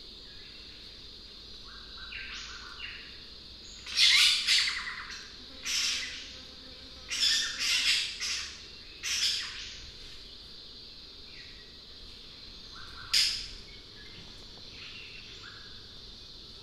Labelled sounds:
Tooth-billed Bowerbird (Scenopoeetes dentirostris)
- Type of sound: song